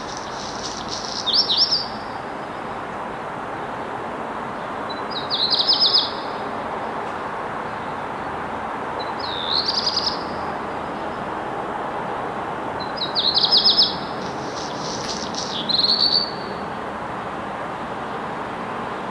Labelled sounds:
Black Redstart (Phoenicurus ochruros)
- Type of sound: song